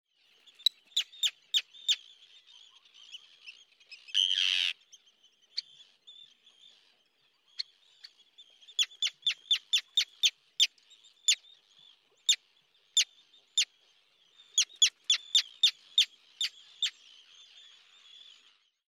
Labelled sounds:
Arctic Tern (Sterna paradisaea)
- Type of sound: call
- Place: Westfjords Region, Iceland
- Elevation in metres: 0
- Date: 2017-08-05 19:00